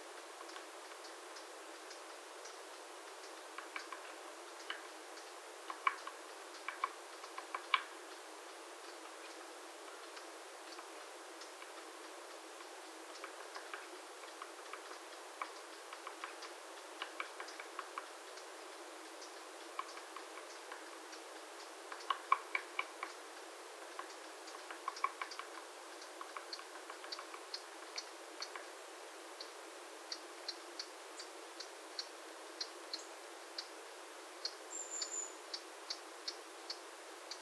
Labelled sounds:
Great Spotted Woodpecker (Dendrocopos major)